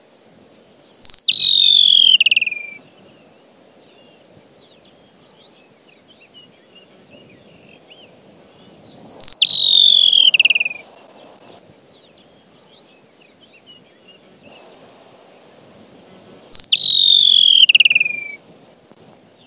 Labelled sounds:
African Rock Pipit (Anthus crenatus)
- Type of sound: call, song
- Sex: male
- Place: Prynnsberg, Groblershoop, Northern Cape, South Africa
- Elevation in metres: 1100
- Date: 2018-01-23 11:00
- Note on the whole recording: male seemed to be highly territorial, showing territorial behaviour